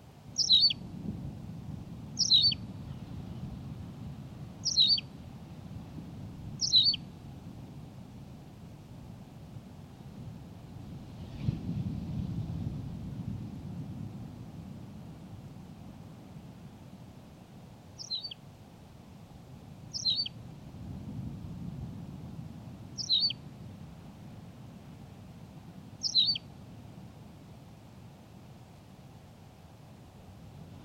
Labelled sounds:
Tawny Pipit (Anthus campestris)
- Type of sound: song